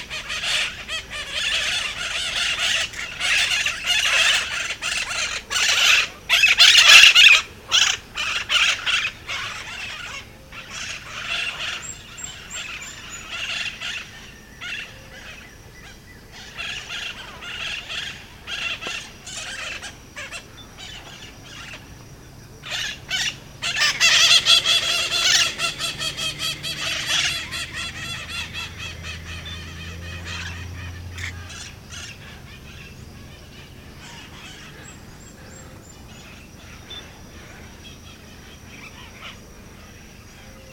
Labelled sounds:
White-eyed Parakeet (Psittacara leucophthalmus)
- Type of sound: song